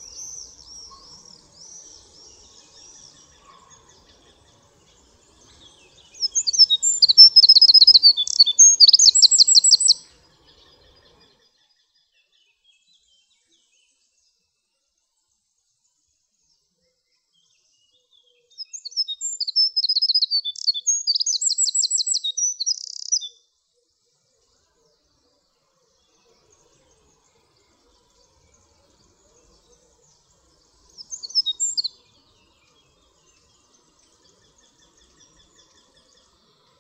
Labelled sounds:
Eurasian Wren (Troglodytes troglodytes)
- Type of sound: Song